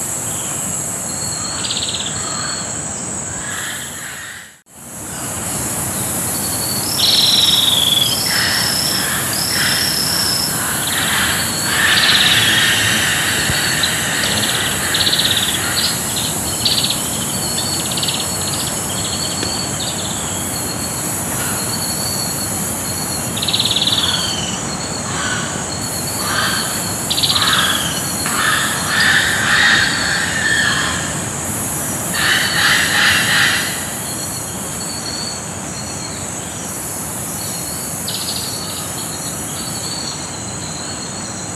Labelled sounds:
Sapayoa (Sapayoa aenigma)
- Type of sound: call